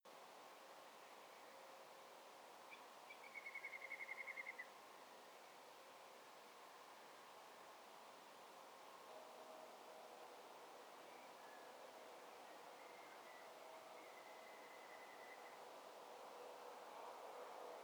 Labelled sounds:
Little Grebe (Tachybaptus ruficollis)
- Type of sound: flight call
- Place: Arnhem, Arnhem, Gelderland, Netherlands
- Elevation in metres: 10
- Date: 2017-03-28 04:51